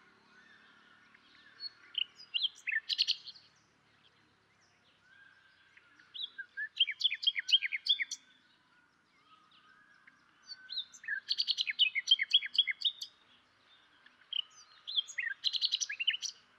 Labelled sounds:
Common Nightingale (Luscinia megarhynchos)